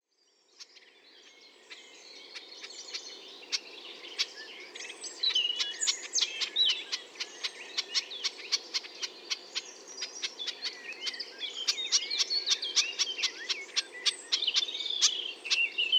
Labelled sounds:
Garden Warbler (Sylvia borin)
- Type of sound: alarm call
- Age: adult
- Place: Arrondissement de Nantes (near Saint-Aignan-Grandlieu), Loire-Atlantique, Pays de la Loire, Pierre Aiguë, France
- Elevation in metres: 0
- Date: 2022-04-20 21:03